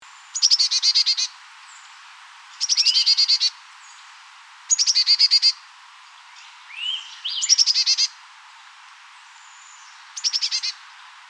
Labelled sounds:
Carolina Chickadee (Poecile carolinensis)
- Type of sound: call
- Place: United States Prairie Lakes, White River NWR, Desha Co., Arkansas, United States
- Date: 2009-04-27 13:00